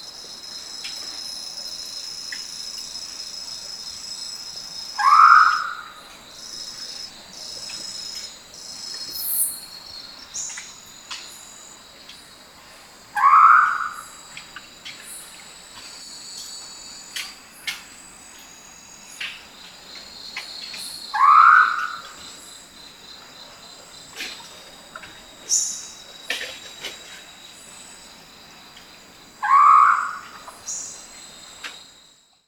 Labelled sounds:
Blyth's Frogmouth (Batrachostomus affinis)
- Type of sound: call